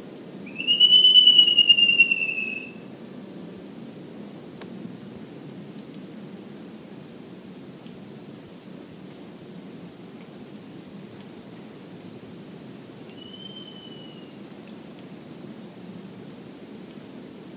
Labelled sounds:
Slaty-crowned Antpitta (Grallaricula nana)